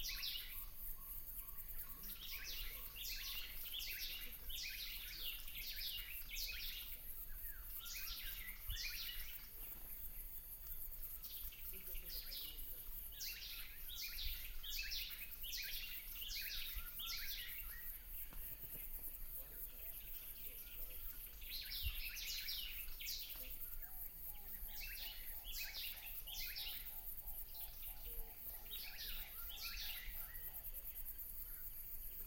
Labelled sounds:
Chubb's Cisticola (Cisticola chubbi)
- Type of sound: song